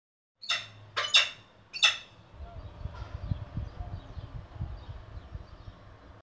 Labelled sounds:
Peregrine Falcon (Falco peregrinus)
- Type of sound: call
- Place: Salto, Departamento de Salto, Uruguay
- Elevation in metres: 40
- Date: 2019-11-30 10:00